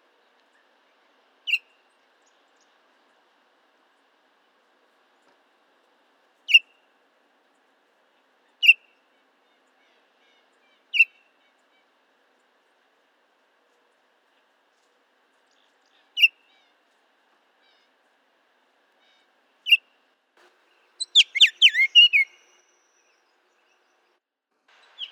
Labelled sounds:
Baltimore Oriole (Icterus galbula)